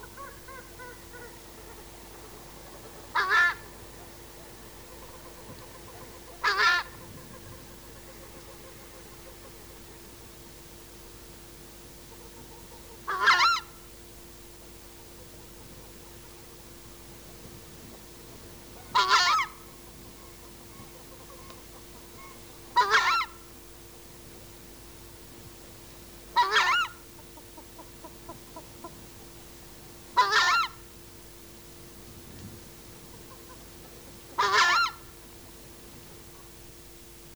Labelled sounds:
Southern Screamer (Chauna torquata)
- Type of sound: call